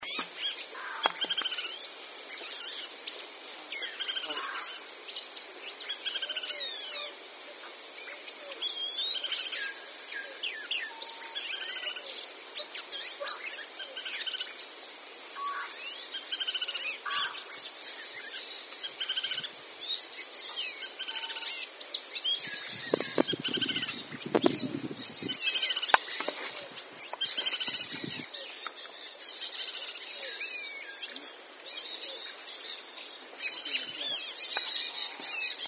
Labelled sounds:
Caqueta Seedeater (Sporophila murallae)
- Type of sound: song
- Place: Island across Napo from Sacha Lodge, Ecuador
- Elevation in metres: 250
- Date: 2010-02-19 09:45
- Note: Natural vocalizations from a bird seen later (ID made by comparison to other recordings) in Gynerium and weeds at edge of sandbar on young island. Note the extensive mimicry